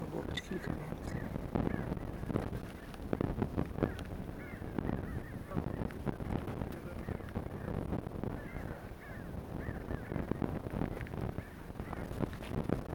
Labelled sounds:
Pin-tailed Sandgrouse (Pterocles alchata)
- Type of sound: flight call
- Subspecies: caudacutus
- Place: Tagadilt Track, Boumalne Dades, Morocco
- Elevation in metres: 1600
- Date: 2022-02-28 08:30